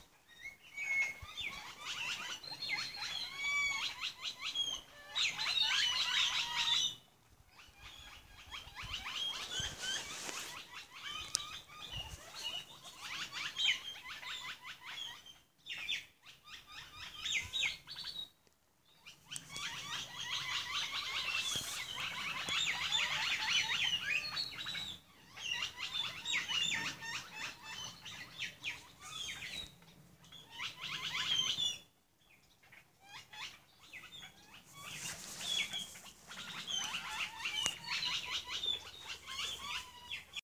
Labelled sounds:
Great-tailed Grackle (Quiscalus mexicanus)